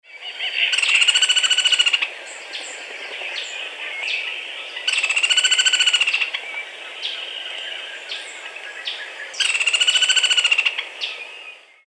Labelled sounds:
Sepia-capped Flycatcher (Leptopogon amaurocephalus)
- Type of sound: song
- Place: Reserva Itabo, Itaipu, Paraguay
- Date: 2003-09-03